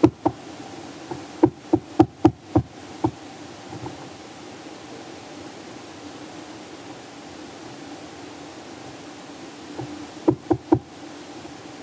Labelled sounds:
Black Woodpecker (Dryocopus martius)
- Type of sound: drumming